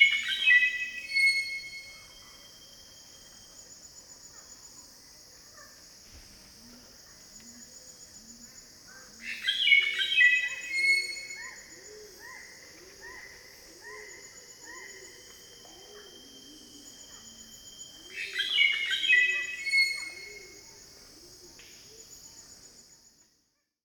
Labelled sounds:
Spangled Drongo (Dicrurus bracteatus)
- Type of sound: song